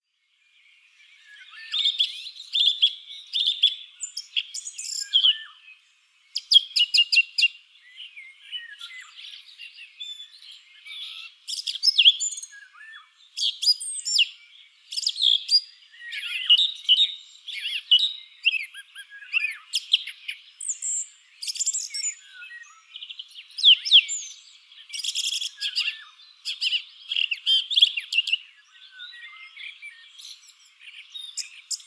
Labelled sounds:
Song Thrush (Turdus philomelos)
- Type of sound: song
- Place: Szolnok, Szolnoki, Jasz-Nagykun-Szolnok, Hungary
- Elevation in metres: 80
- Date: 2013-05-07 04:30
- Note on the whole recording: In a rural settlement with many garden shrubs and trees. Mind the emphasis of high-pitches parts in its song